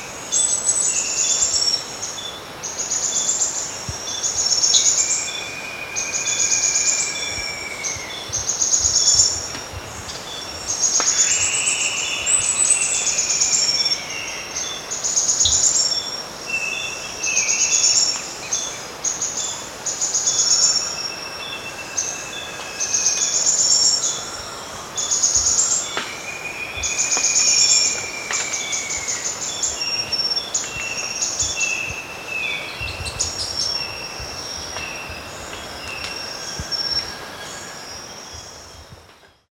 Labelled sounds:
Plain Xenops (Xenops minutus)
- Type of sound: song